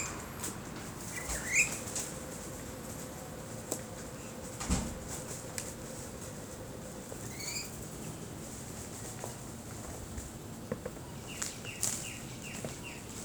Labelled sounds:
Common Myna (Acridotheres tristis)
- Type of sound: song